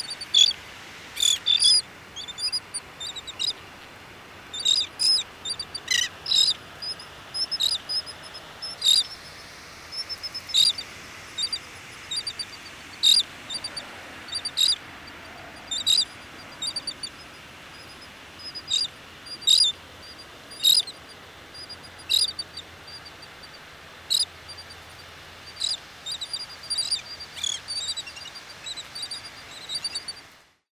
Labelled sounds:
Royal Tern (Thalasseus maximus)